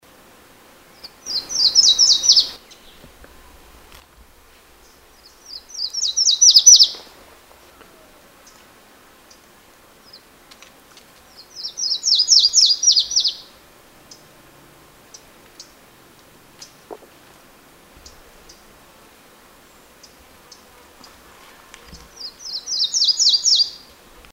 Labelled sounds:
Slate-throated Whitestart (Myioborus miniatus)
- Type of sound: song
- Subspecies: hellmayri
- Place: Finca El Pilar, San Cristobal El Bajo, Sacatepequez, Guatemala
- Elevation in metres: 1700
- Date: 2013-03-04 07:30
- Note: Nice orange bellied and crowned versions here